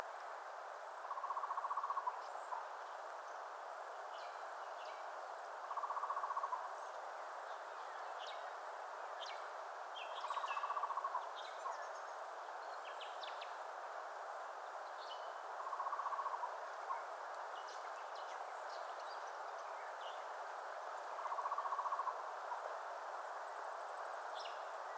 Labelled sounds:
Yellow-throated Honeyeater (Nesoptilotis flavicollis)
- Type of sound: call
- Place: Near Edgar Dam Campground, Southwest, Derwent Valley Council, Tasmania, Australia
- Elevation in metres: 320
- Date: 2023-04-14 14:30
- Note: Drumming-like call